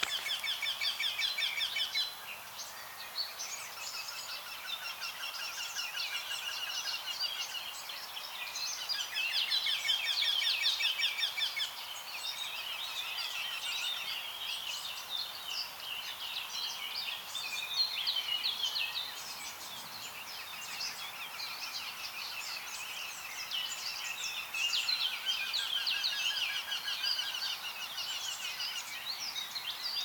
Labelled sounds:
Eurasian Wryneck (Jynx torquilla)
- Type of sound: song
- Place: Drenje Ščitarjevsko, Općina Velika Gorica, Zagrebačka županija, Croatia
- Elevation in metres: 100
- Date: 2022-04-10 08:39